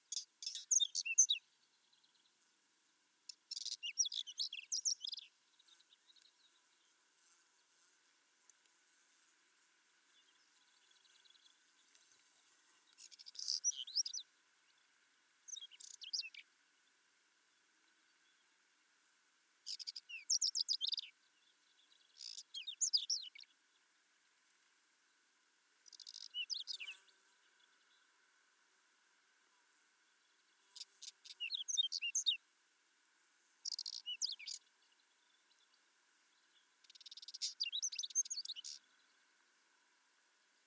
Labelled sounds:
Whinchat (Saxicola rubetra)
- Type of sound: song